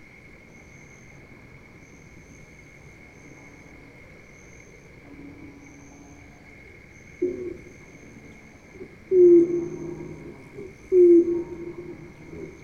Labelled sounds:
Japanese Night Heron (Gorsachius goisagi)
- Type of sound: song